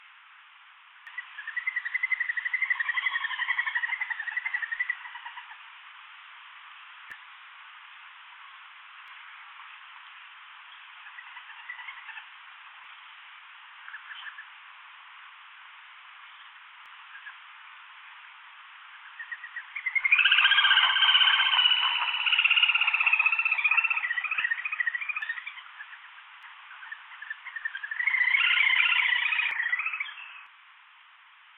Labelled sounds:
Little Grebe (Tachybaptus ruficollis)
- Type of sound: call
- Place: Labenne, Landes forest, Aquitaine, France
- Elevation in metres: 0
- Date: 2013-07-09 10:30